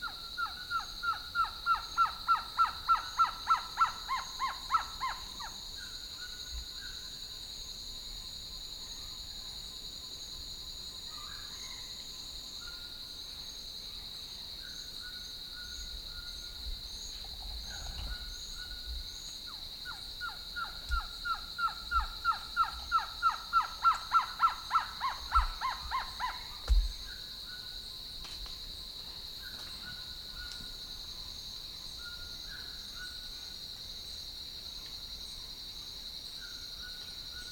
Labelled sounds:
Green-backed Trogon (Trogon viridis)